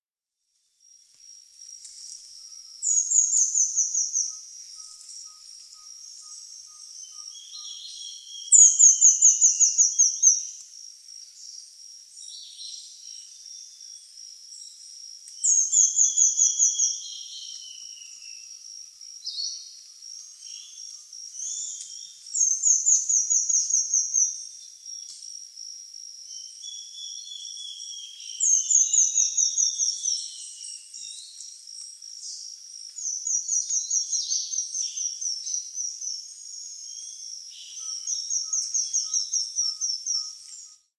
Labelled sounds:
White-eyed Stipplethroat (Epinecrophylla leucophthalma)
- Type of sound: call
- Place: Pantiacolla Lodge, Madre de Dios, Peru
- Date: 2009-07-28 07:00
- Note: ID certainty 100%. (Archiv. tape 545 side A track 117 seq. B)